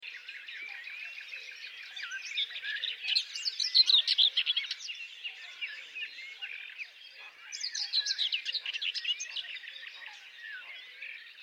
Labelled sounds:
Common Whitethroat (Curruca communis)
- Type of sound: song
- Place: Versailleux, Ain, Auvergne-Rhône-Alpes, France
- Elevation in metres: 280
- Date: 2014-05-01 06:30